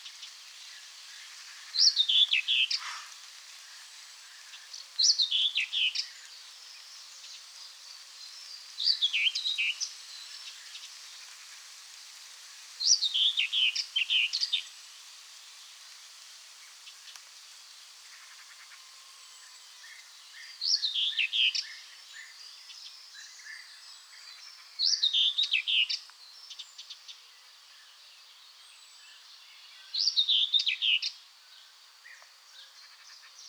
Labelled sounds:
Common Whitethroat (Curruca communis)
- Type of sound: song